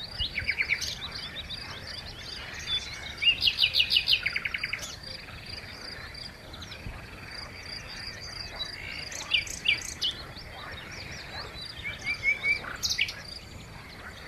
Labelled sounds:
Common Nightingale (Luscinia megarhynchos)
- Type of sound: song